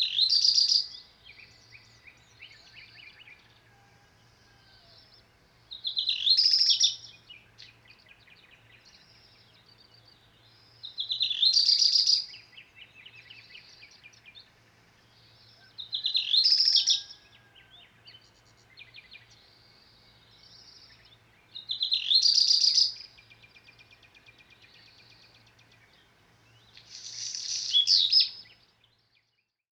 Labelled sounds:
Black Redstart (Phoenicurus ochruros)
- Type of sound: song